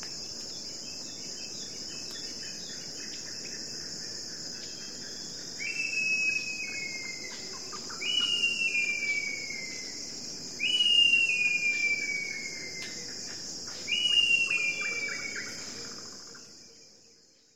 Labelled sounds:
Long-tailed Hawk (Urotriorchis macrourus)
- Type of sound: song